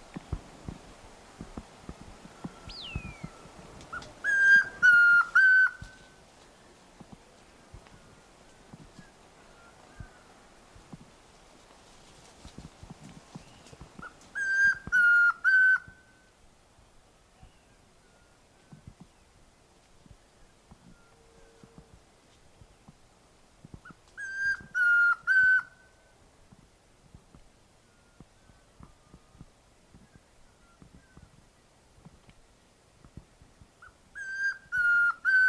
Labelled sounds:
Chestnut-crowned Antpitta (Grallaria ruficapilla)